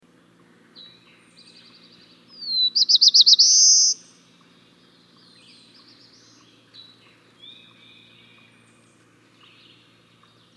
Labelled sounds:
Black-throated Blue Warbler (Setophaga caerulescens)
- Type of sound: song
- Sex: male
- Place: Lancy Brook Wetlands Brookline / Mason, Hillsborough County, New Hampshire, United States
- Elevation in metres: 110
- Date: 2020-05-17 08:30